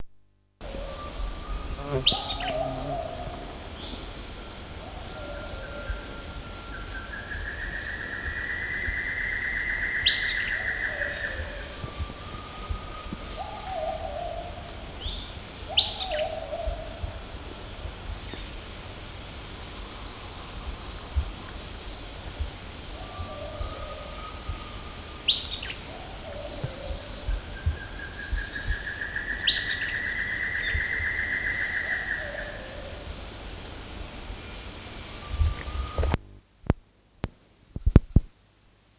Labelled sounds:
White-lored Euphonia (Euphonia chrysopasta)
- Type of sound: song
- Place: Noel Kempff Mercado National Park, El Ecanto, Bolivia
- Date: 2002-10-30
- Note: Certainty: 90%. Perch height 30 m. Distance to mike: 30 m. Habitat: Evergreen lowland forest, Terra firme forest. Ref: NKM02B201